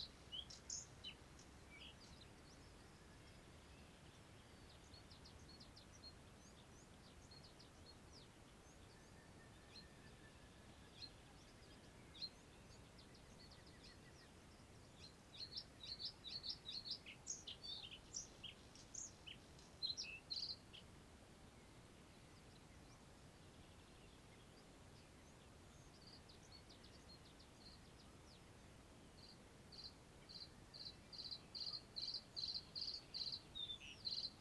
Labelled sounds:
Bluethroat (Luscinia svecica)
- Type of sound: song